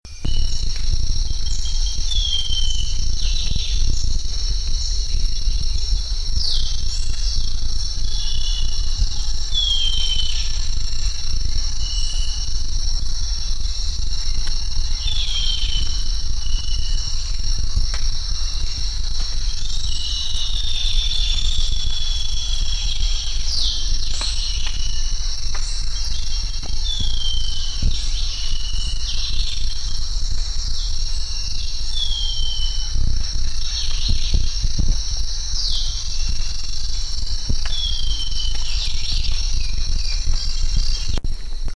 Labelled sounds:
Collared Gnatwren (Microbates collaris)
- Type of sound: call, song
- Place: Explornapo Lodge, Napo River, Loreto, Peru
- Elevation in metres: 200
- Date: 2005-07-21 6:30
- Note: Two different calls; ti-ti-ti-tuuu (song?) and tuuu (call)